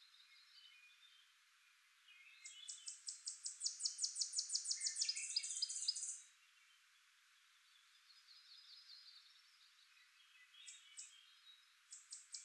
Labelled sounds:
Tennessee Warbler (Leiothlypis peregrina)
- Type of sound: song